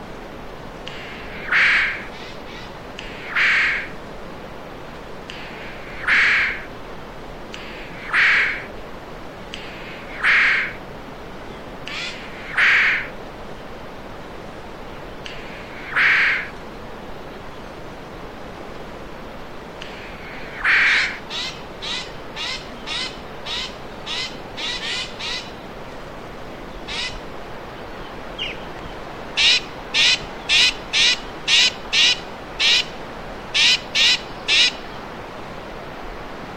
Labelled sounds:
White-collared Jay (Cyanolyca viridicyanus)
- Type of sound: call